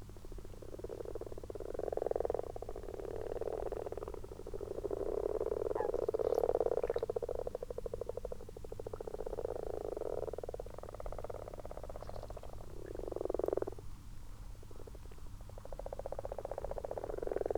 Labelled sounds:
Common Frog (Rana temporaria)
- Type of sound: advertisement call